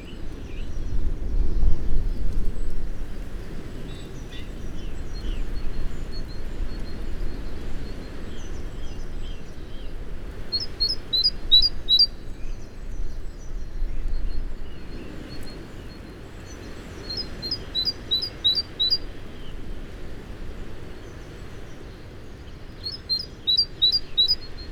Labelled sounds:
Great Tit (Parus major)
- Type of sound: call